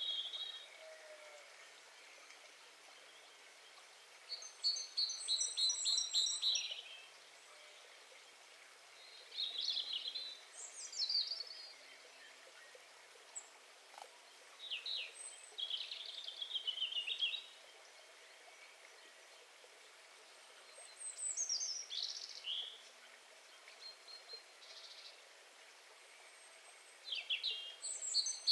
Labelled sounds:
Great Tit (Parus major)
- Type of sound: song